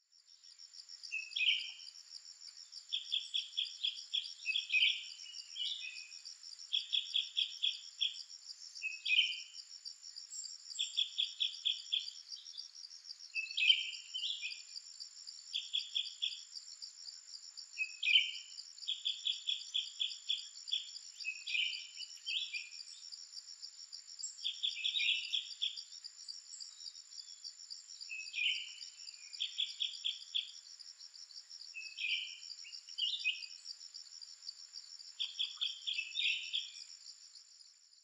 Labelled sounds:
Blue-winged Leafbird (Chloropsis moluccensis)
- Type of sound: call
- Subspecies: kinneari
- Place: Phahom slope forest, Vientiane Province, Laos
- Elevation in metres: 900
- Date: 2022-04-17 09:40
- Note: The fast repeated chip-chip-... calls are juvenile bulbuls begging; likely Black-crested (to be confirmed)